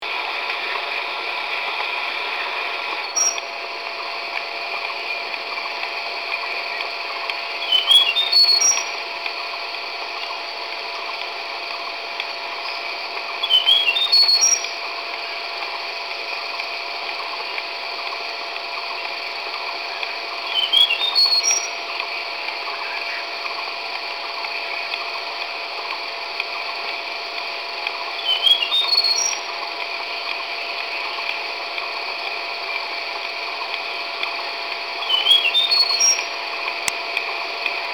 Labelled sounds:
Yellow-bellied Warbler (Abroscopus superciliaris)
- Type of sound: call
- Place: Yebyu (near Myaukpu), Dawei, Tanintharyi Region, Myanmar
- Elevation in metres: 20
- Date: 2014-05-26 08:30